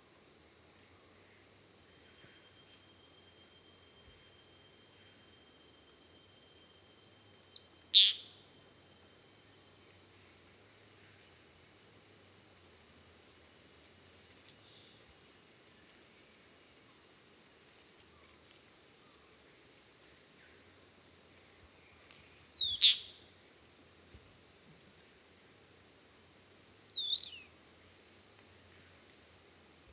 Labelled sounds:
Red-headed Manakin (Ceratopipra rubrocapilla)